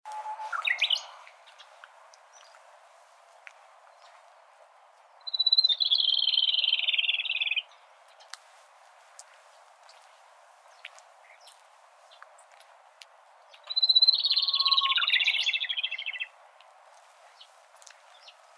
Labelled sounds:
Rufous-tailed Robin (Larvivora sibilans)
- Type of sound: song
- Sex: male
- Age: adult
- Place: Yangkou "Magic Woods", Nantong Shi, Jiangsu Sheng, China
- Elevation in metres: 0
- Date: 2015-05-02 07:30